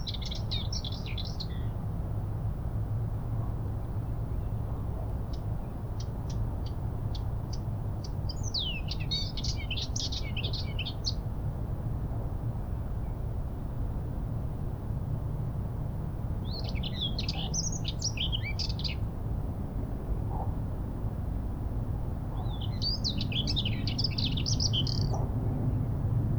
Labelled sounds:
Eastern Subalpine Warbler (Curruca cantillans)
- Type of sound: call, song
- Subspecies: cantillans
- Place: Rovereto, Provincia di Trento, Trentino-Alto Adige, Italy
- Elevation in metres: 750
- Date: 2018-06-02 10:30